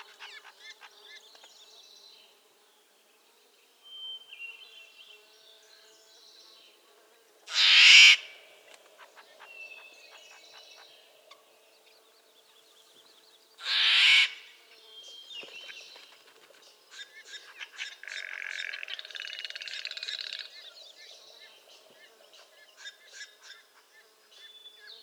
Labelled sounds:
Steller's Jay (Cyanocitta stelleri)
- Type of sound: call